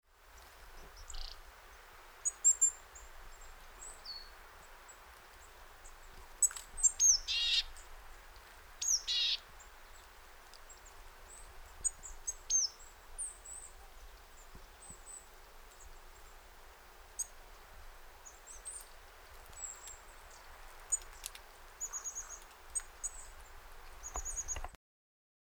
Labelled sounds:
Willow Tit (Poecile montanus)
- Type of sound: call
- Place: Gmina Lipowiec Kościelny, mławski, mazowieckie, Poland
- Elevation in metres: 170
- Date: 2017-01-31 10:00